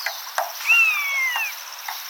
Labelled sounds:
Mountain Buzzard (Buteo oreophilus)
- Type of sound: call
- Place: Vikongwa camp and general area, Ndundulu, Udzungwa Mts, Tanzania
- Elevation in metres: 1410
- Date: 2018-11-02 10:34
- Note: Volume increase and high pass filter applied using Audacity. Single call from a bird swiftly passing high above the forest's canopy